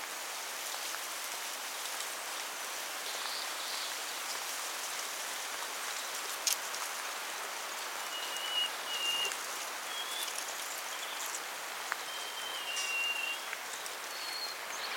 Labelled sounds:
Harris's Sparrow (Zonotrichia querula)